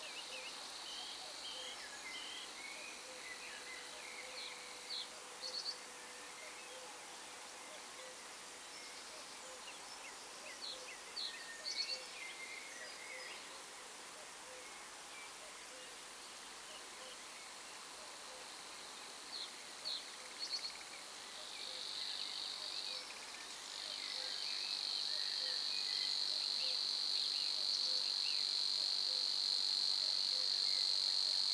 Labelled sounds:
Savi's Warbler (Locustella luscinioides)